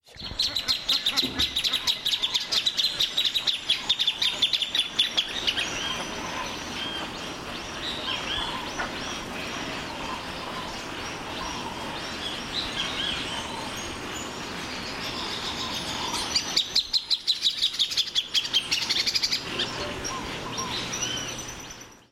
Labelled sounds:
Plain Thornbird (Phacellodomus inornatus)
- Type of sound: song
- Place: Los Llanos, Apure, Venezuela
- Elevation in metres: 90
- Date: 2011-03-12 00:00